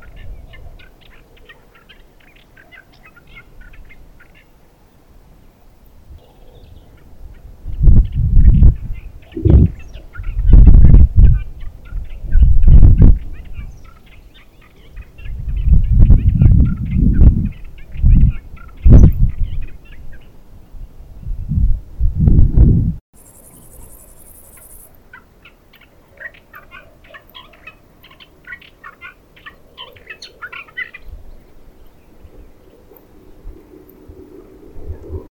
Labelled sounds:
Olive-tree Warbler (Hippolais olivetorum)
- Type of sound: song